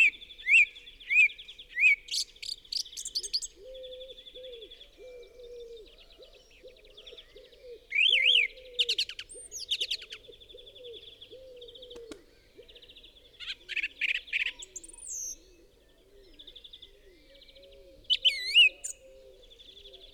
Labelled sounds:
Song Thrush (Turdus philomelos)
- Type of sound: song